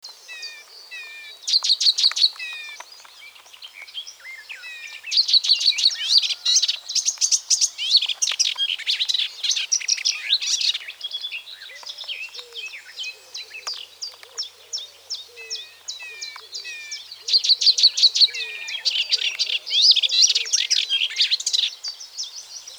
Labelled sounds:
Melodious Warbler (Hippolais polyglotta)
- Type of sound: song
- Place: Sady, Gmina Żytno, radomszczański, województwo łódzkie, Poland
- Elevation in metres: 240
- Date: 2018-06-09 04:00